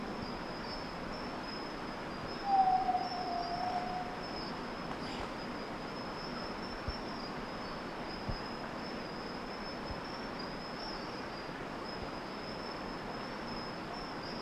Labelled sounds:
Yellow-legged Tinamou (Crypturellus noctivagus)
- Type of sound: song
- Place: Joinville, Santa Catarina, Brazil
- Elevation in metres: 50
- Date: 2016-09-27 17:12